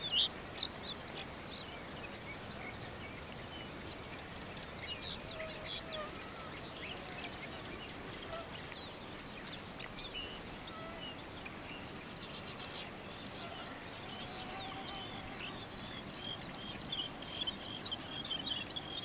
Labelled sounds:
Bluethroat (Luscinia svecica)
- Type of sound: song